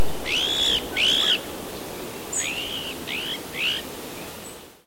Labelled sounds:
Iberian Magpie (Cyanopica cooki)
- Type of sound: flight call
- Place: Paul de Budens, Budens, Vila do Bispo, Faro, Portugal
- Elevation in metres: 0
- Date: 2016-10-09 10:00